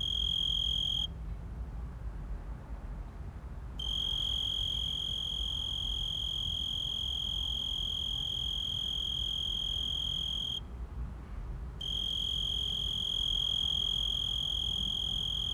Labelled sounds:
Oecanthus dulcisonans
- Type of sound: calling song